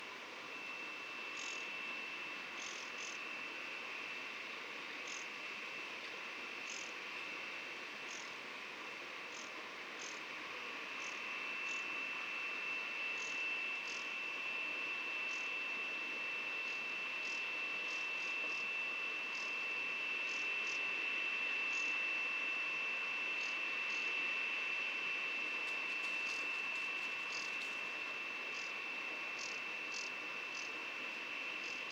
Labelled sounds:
Sedge Warbler (Acrocephalus schoenobaenus)
- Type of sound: alarm call, call
- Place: Tähtvere Parish, Tartu maakond, Estonia
- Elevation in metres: 30
- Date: 2020-07-06 21:00